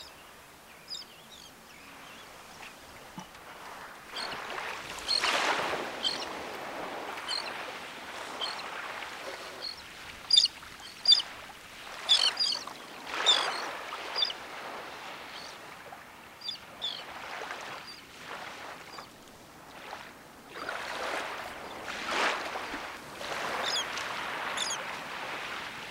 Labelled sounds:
Lesser Crested Tern (Thalasseus bengalensis)